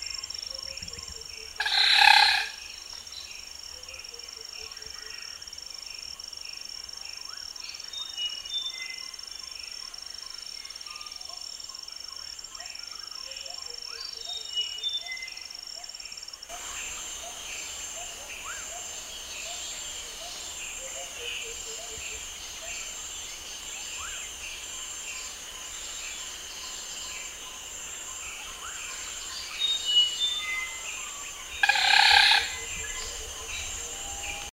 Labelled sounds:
Grey-headed Broadbill (Smithornis sharpei)
- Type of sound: song